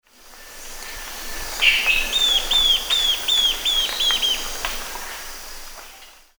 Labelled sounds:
Dusky-capped Woodcreeper (Lepidocolaptes fuscicapillus)
- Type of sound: canto
- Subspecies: fuscicapillus
- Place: Tabajara - Trilha aberta - ME do Machado, Brazil
- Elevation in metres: 90
- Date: 2018-07-05 08:40